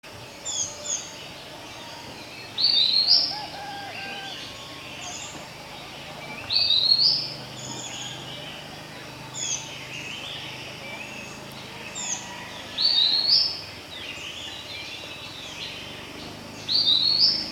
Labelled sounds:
Grey-headed Canary-flycatcher (Culicicapa ceylonensis)
- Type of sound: song
- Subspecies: calochrysea
- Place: Tatkon, Yamethin, Naypyidaw Union Territory, Myanmar
- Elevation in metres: 600
- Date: 2015-10-19 07:00